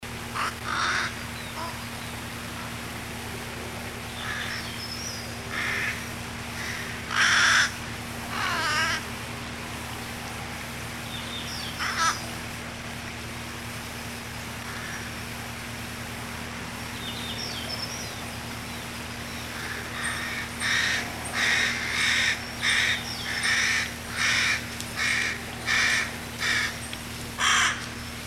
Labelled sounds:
Carrion Crow (Corvus corone)
- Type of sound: alarm call, flight call
- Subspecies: orientalis
- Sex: female, male
- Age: juvenile
- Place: Сосновый, Irkutsky District, Иркутская, Russian Federation
- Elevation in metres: 440
- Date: 1992-07-10 11:30